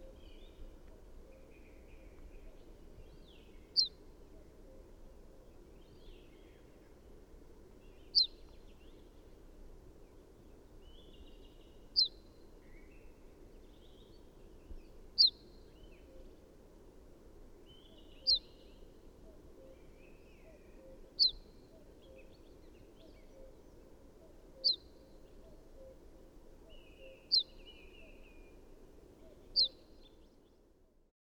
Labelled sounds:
Ortolan Bunting (Emberiza hortulana)